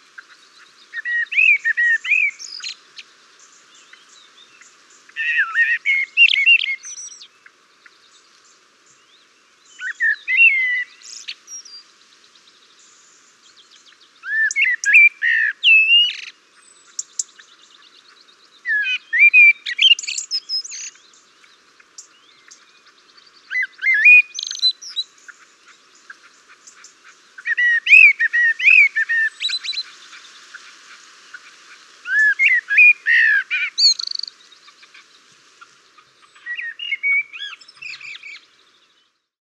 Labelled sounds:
Common Blackbird (Turdus merula)
- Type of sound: song